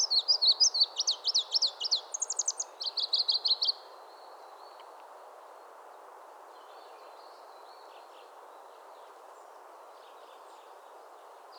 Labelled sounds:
Pallas's Leaf Warbler (Phylloscopus proregulus)
- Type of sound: song